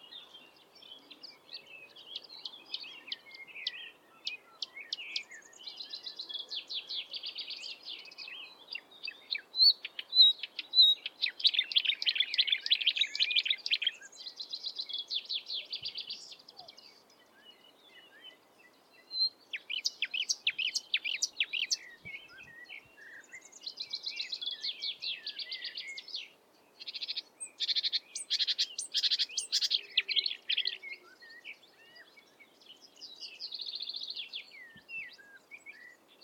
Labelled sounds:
Marsh Warbler (Acrocephalus palustris)
- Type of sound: song